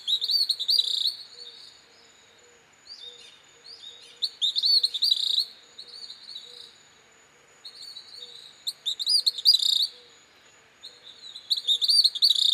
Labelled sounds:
Grey Kingbird (Tyrannus dominicensis)
- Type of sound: dawn song